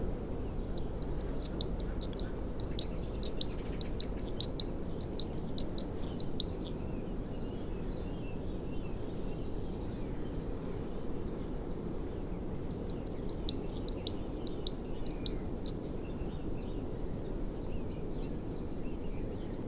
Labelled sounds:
Great Tit (Parus major)
- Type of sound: song
- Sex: male
- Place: Porth Hellick, St Mary's, Isles of Scilly, England, United Kingdom
- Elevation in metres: 7
- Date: 2019-02-24 14:41
- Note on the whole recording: Singing from willow bush (Salix sp)